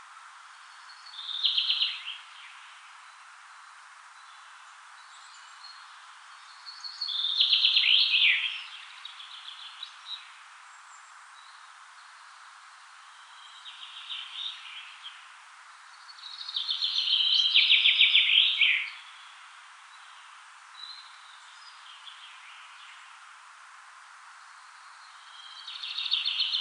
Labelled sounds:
Common Chaffinch (Fringilla coelebs)
- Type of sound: song